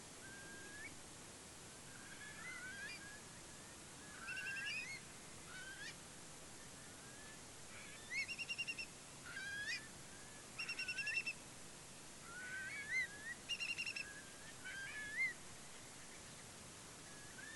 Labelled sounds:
Eurasian Curlew (Numenius arquata)
- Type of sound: nocturnal flight call